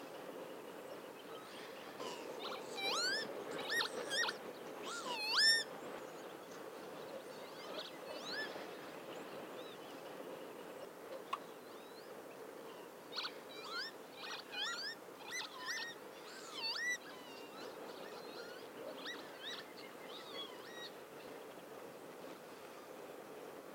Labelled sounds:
Northern Lapwing (Vanellus vanellus)
- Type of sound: flight call
- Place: IJsselstein, IJsselstein, Utrecht, Netherlands
- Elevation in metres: 0
- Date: 2020-03-01 10:15